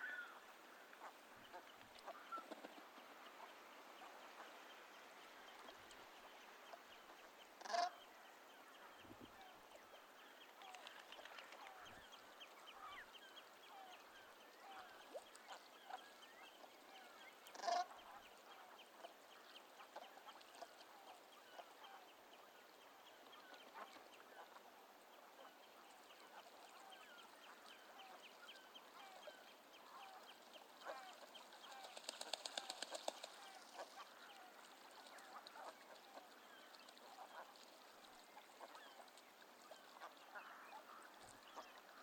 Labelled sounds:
Brant Goose (Branta bernicla)
- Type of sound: call